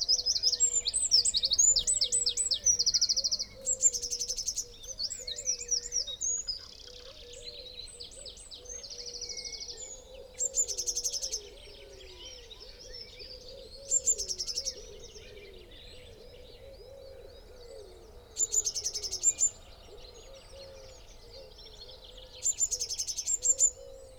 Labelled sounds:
Eurasian Wren (Troglodytes troglodytes)
- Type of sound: song